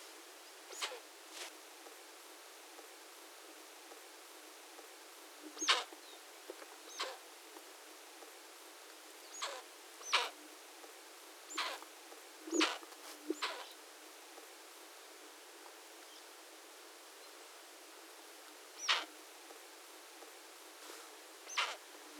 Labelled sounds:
Jackson's Spurfowl (Pternistis jacksoni)
- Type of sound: alarm call
- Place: Aberdare National Park, Nyeri County, Kenya
- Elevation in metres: 3100
- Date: 2023-02-19 14:54